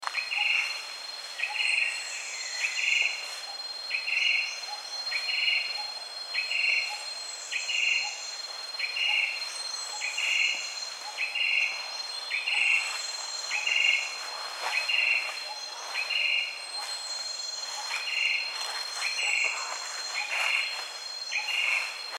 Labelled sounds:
Grey-backed Tailorbird (Orthotomus derbianus)
- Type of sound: song
- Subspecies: derbianus
- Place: Luzon; Laguna Province; Mt. Makiling Forest Reserve, Philippines
- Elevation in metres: 500
- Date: 2010-04-09
- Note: Same bird or one of same pair as XC269974